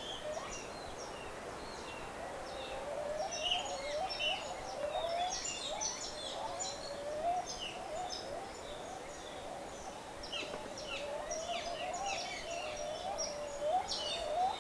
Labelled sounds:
Grey-faced Petrel (Pterodroma gouldi)
- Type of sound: flight call